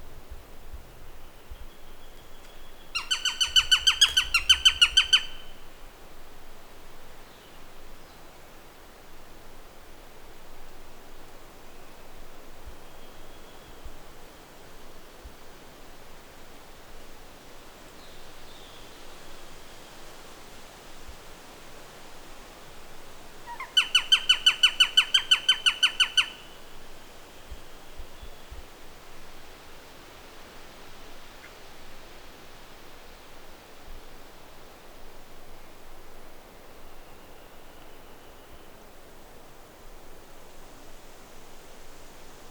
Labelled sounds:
Eurasian Sparrowhawk (Accipiter nisus)
- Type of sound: alarm call